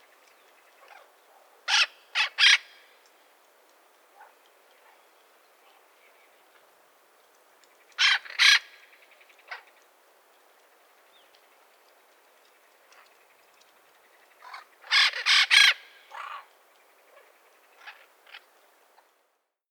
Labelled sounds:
Yellow-eared Parrot (Ognorhynchus icterotis)
- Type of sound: call, flight call
- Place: Área La Ceja/Toche, Hacienda Las Cruces, Colombia
- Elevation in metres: 2600
- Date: 2020-08-07 06:00
- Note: dormitory of 9 birds, same as s XC582923